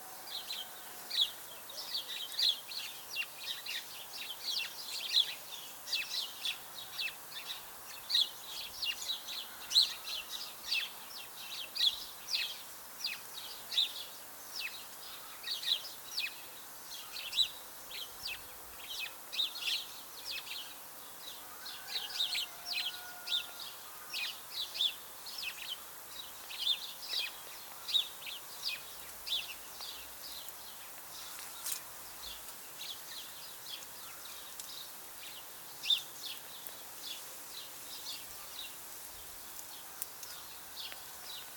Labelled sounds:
House Sparrow (Passer domesticus)
- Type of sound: call